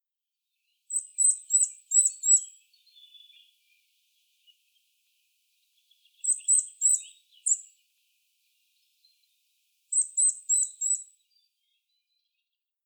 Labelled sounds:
Eurasian Nuthatch (Sitta europaea)
- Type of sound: call
- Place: Hiesfelder Wald, Bottrop, Nordrhein-Westfalen, Germany
- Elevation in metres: 60
- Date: 2015-05-24 17:29